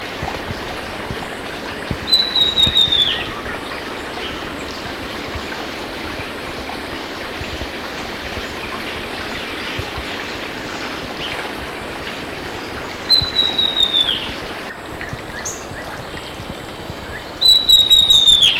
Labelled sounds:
Southern Chestnut-tailed Antbird (Sciaphylax hemimelaena)
- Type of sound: song
- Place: Villa Tunari, Cochabamba, Bolivia
- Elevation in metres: 300
- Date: 1994-12-28
- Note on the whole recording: ID certainty 90%. (Archiv. tape 25 side A track 17 seq. B)